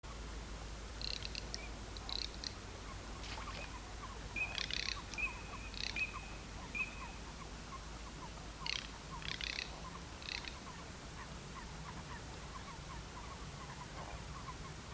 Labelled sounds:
Garganey (Spatula querquedula)
- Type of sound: flight call
- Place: Priyutnoye, Priyutnenskiy rayon, Respublika Kalmykiya, Russian Federation
- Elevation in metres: 20
- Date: 2017-04-14 02:30